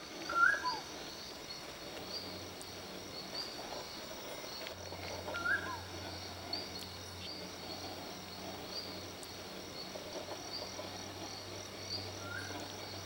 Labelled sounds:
Short-tailed Nighthawk (Lurocalis semitorquatus)
- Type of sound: call, flight call, song
- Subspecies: nattererii
- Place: Caraguatatuba, Caraguatatuba, São Paulo, Brazil
- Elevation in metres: 70
- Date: 2017-11-14 20:00
- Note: Sobrevoava uma vegetação secundária em estágio avançado de regeneração da Floresta Ombrófila Densa, e foi atraído por assobios